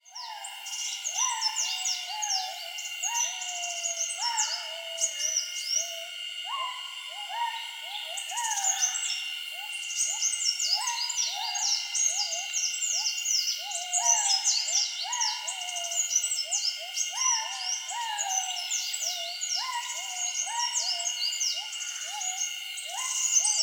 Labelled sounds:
Ruby-cheeked Sunbird (Chalcoparia singalensis)
- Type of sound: song
- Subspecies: singalensis
- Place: Gunung Arong Forest Reserve, Mersing (near Endau), Johor, Malaysia
- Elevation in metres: 10
- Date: 2018-05-06 11:30